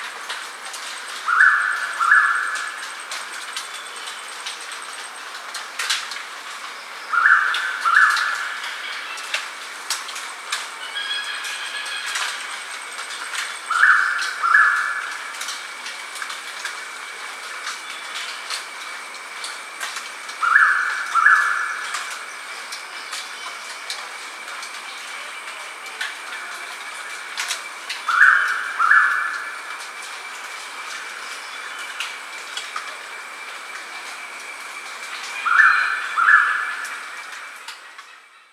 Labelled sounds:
Blue-winged Pitta (Pitta moluccensis)
- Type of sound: song